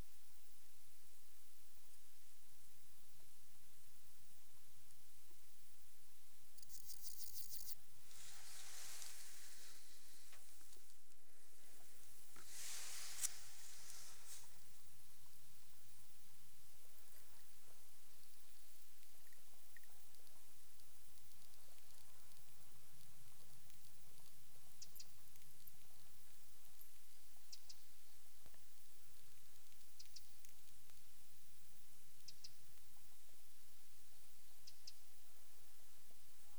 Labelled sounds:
Panaitoliko Greek Bush-cricket (Parnassiana panaetolikon)
- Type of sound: calling song